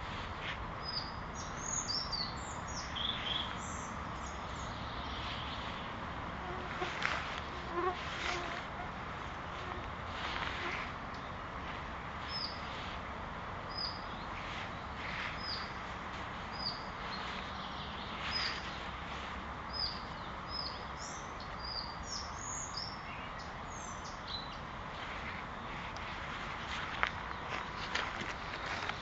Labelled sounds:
Collared Flycatcher (Ficedula albicollis)